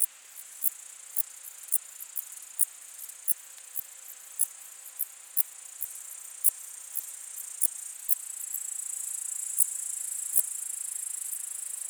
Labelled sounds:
Dark Bush-cricket (Pholidoptera griseoaptera)
- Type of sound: calling song
- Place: Arrondissement de Gap (near Orcières), Hautes-Alpes, Provence-Alpes-Côte d'Azur, France
- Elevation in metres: 1600
- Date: 2021-08-13 19:00